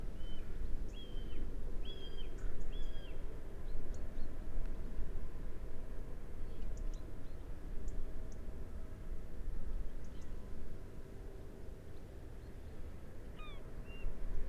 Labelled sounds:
Common Buzzard (Buteo buteo)
- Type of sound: begging call, call
- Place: Ryedale District, (near West Heslerton), North Yorkshire, England, United Kingdom
- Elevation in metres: 170
- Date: 2019-09-19 07:45